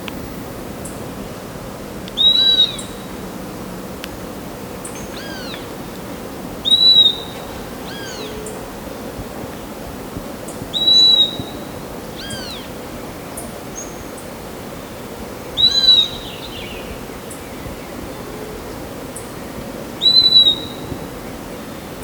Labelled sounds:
Southern Beardless Tyrannulet (Camptostoma obsoletum)
- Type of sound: call
- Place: Fazenda Santa Maria, MT, Brazil
- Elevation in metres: 320
- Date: 2022-07-17 06:57